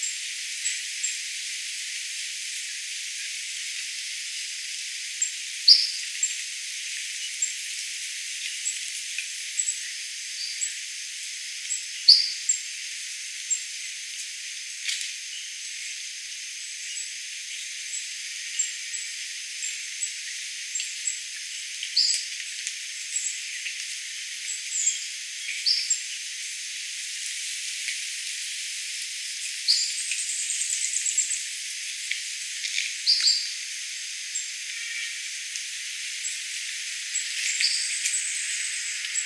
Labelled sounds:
Andaman Bulbul (Brachypodius fuscoflavescens)
- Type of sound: call